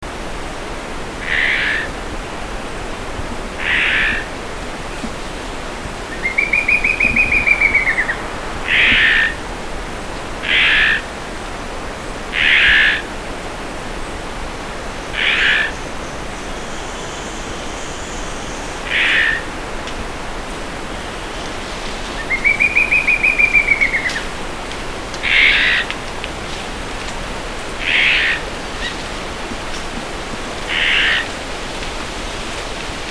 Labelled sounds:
Spot-breasted Antvireo (Dysithamnus stictothorax)
- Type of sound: call, song
- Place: Rancho Pica Pau, Ubatuba, SP, Brazil
- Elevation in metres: 21
- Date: 2010-07-03 13:26